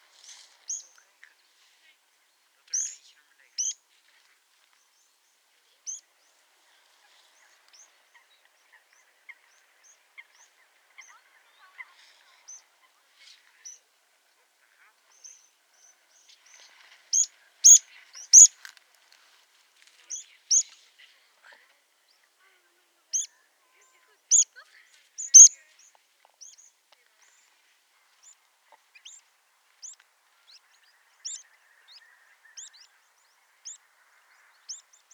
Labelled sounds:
European Rock Pipit (Anthus petrosus)
- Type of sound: flight call
- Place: Saint-Quentin-en-Tourmont, Somme, Picardy, France
- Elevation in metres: 10
- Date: 2019-01-01 09:00